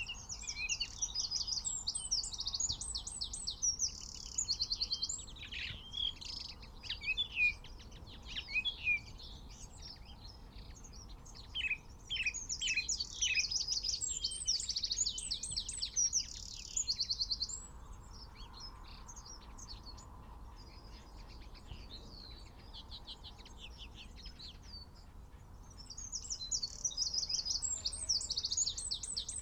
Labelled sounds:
Song Thrush (Turdus philomelos)
- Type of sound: song